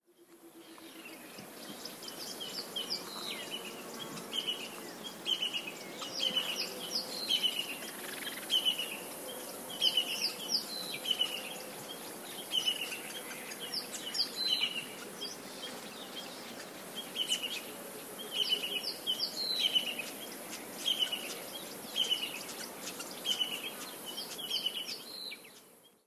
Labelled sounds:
Brown-hooded Kingfisher (Halcyon albiventris)
- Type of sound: call
- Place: Bhangazi Gate, St Lucia Wetland Park, KwaZulu-Natal, South Africa
- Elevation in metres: 20
- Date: 2016-11-30 11:00
- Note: No post filtering. Habitat: open sandy grassland with scattered trees. Individual calling from fence post, clearly visible